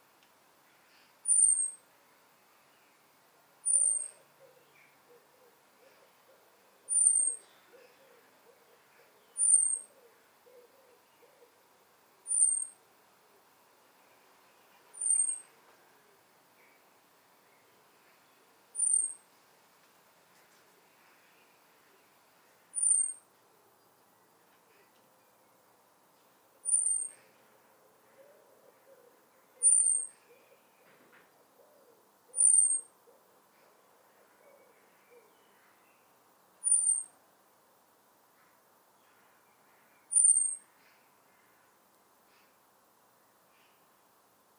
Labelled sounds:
European Robin (Erithacus rubecula)
- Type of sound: alarm call